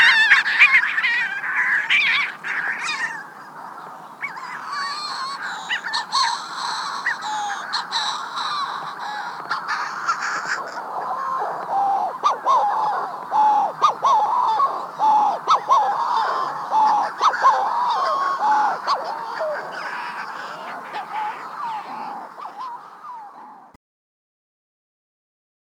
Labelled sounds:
Manx Shearwater (Puffinus puffinus)